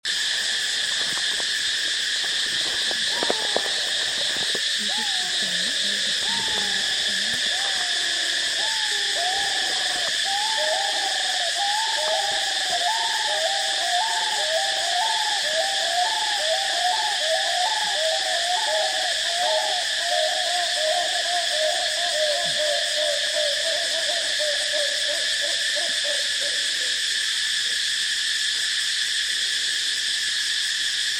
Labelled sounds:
Giant Ibis (Pseudibis gigantea)
- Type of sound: call
- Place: Tmat Boey, Preah Vihear Province, Cambodia
- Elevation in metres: 70
- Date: 2013-03-24 05:00
- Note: Two birds bugling at pre-dawn roost